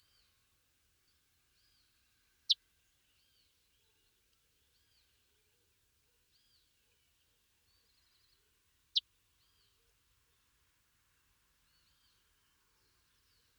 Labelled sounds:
Eastern Meadowlark (Sturnella magna)
- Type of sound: call
- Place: San agustin Etla, Pequeña colina, Mexico
- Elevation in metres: 1700
- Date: 2021-03-15 07:30